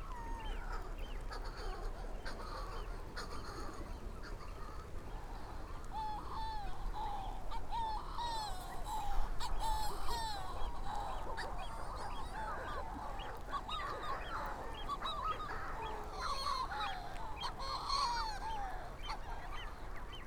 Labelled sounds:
Manx Shearwater (Puffinus puffinus)
- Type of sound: call